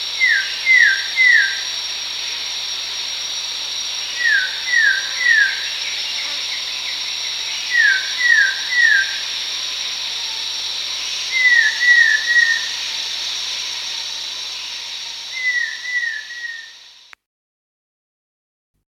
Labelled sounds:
Rufous-tailed Shama (Copsychus pyrropygus)
- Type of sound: song